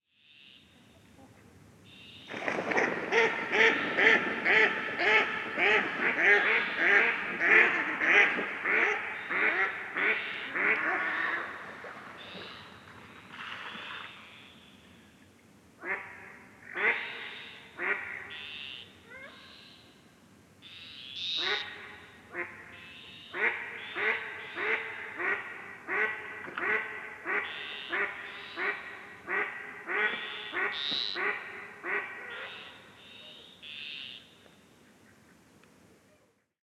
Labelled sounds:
Pacific Black Duck (Anas superciliosa)
- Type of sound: call
- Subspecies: superciliosa
- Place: Gilgai Wetland, Pilliga, New South Wales, Australia
- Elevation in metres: 220
- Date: 2020-06-28 04:30
- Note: Typical calls when flushed